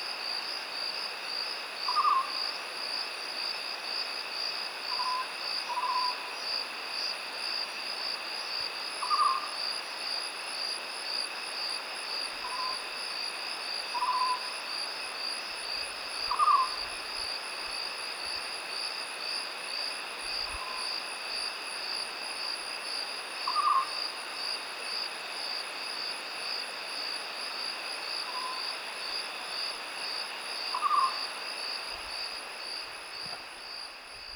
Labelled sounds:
African Scops Owl (Otus senegalensis)
- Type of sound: song